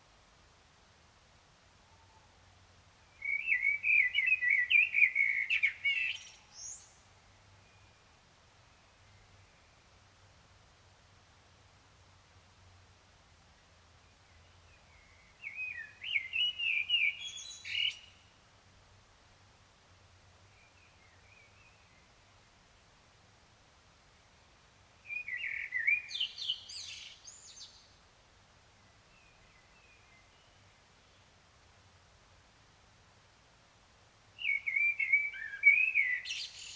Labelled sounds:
Common Blackbird (Turdus merula)
- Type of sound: song